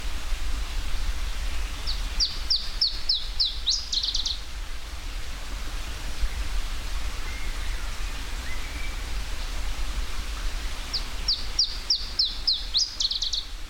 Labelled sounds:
Iberian Chiffchaff (Phylloscopus ibericus)
- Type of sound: song
- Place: Nassogne, Luxembourg, Wallonie, Belgium
- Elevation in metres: 440
- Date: 2021-05-12 10:30